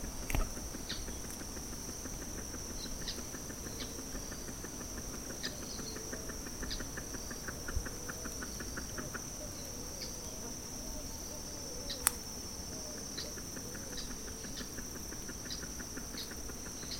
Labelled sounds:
Spotted Rail (Pardirallus maculatus)
- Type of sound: call
- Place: Botucatu, São Paulo, Brazil
- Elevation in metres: 850
- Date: 2019-04-14 08:00